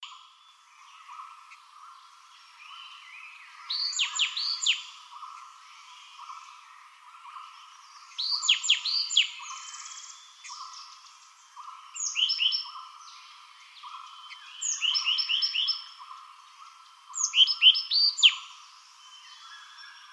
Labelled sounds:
Yellow-cheeked Tit (Machlolophus spilonotus)
- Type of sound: song
- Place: Doi Inthanon National Park, Chiang Mai, Thailand
- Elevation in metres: 1600
- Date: 2015-02-21 10:30